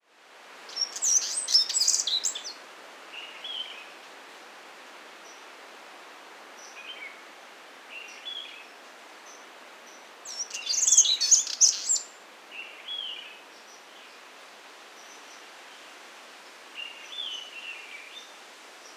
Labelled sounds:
Reunion Stonechat (Saxicola tectes)
- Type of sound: song
- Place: Forêt de Mare Longue, Saint-Philippe, Reunion Island, France
- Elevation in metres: 220
- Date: 2017-09-27 13:40
- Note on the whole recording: High-pass filtered (1000Hz, 6db)